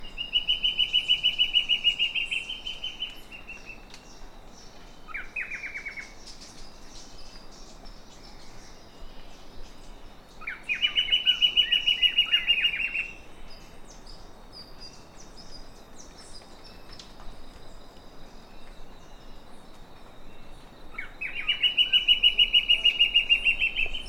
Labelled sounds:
Western Fire-eye (Pyriglena maura)
- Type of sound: song
- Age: adult
- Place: Wild Sumaco Lodge, Cantón Archidona, Napo, Ecuador
- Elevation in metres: 1500
- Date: 2022-07-18 06:30